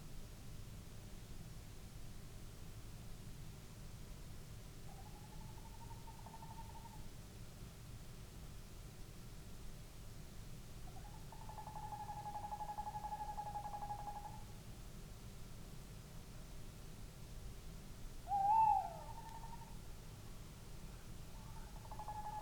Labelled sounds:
Tawny Owl (Strix aluco)